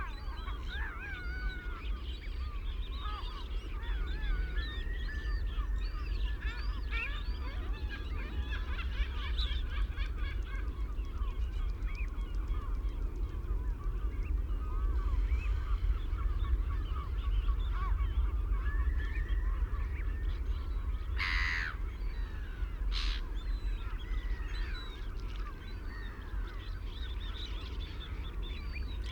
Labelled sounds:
Black-headed Gull (Chroicocephalus ridibundus)
- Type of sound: call